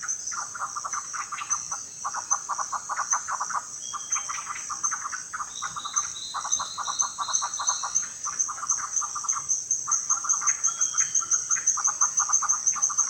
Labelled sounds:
Song Wren (Cyphorhinus phaeocephalus)